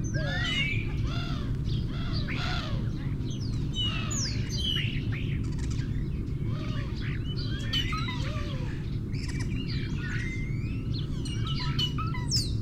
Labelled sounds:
Common Starling (Sturnus vulgaris)